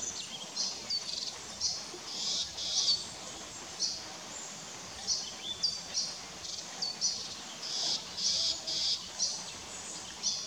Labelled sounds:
Algerian Nuthatch (Sitta ledanti)
- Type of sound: call